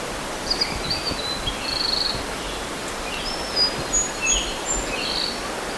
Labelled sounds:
Oriole Finch (Linurgus olivaceus)
- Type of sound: song
- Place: Suni camp, Chita Forest, southern Udzungwa Scarp, Tanzania
- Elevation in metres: 1502
- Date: 2019-07-15 15:32